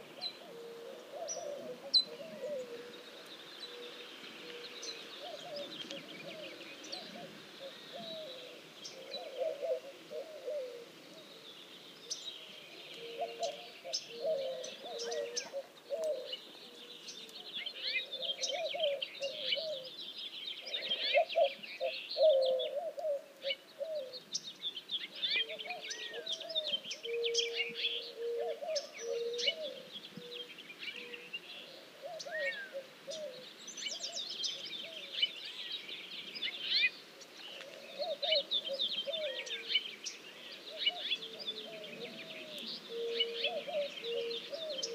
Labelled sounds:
White-winged Dove (Zenaida asiatica)
- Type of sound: song